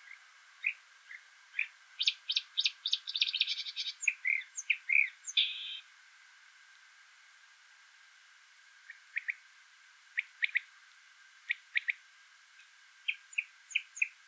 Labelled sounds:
Marsh Warbler (Acrocephalus palustris)
- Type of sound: song